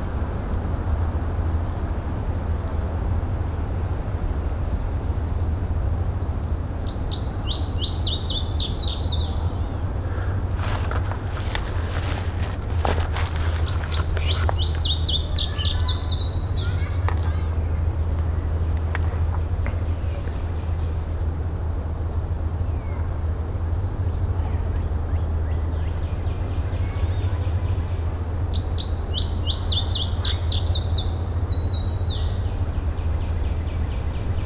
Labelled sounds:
Indigo Bunting (Passerina cyanea)
- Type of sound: song